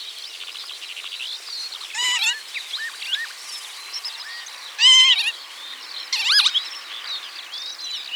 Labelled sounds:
Northern Lapwing (Vanellus vanellus)
- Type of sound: flight call
- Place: Gmina Hańsk (near Wojciechów), włodawski, lubelskie, Poland
- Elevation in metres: 160
- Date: 2019-03-20 09:00